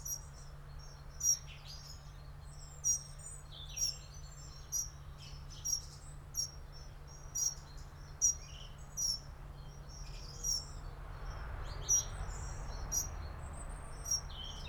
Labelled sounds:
Dunnock (Prunella modularis)